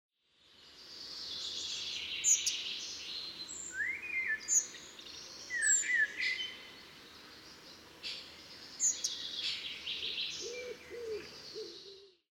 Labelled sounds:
Spotted Flycatcher (Muscicapa striata)
- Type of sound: call
- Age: adult
- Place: Haacht, Vlaams-Brabant, Vlaanderen, Belgium
- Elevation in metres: 10
- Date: 2020-06-21 08:00